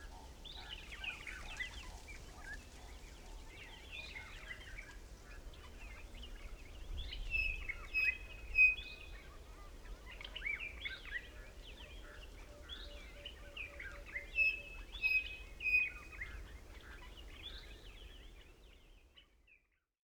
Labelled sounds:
Chinspot Batis (Batis molitor)
- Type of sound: song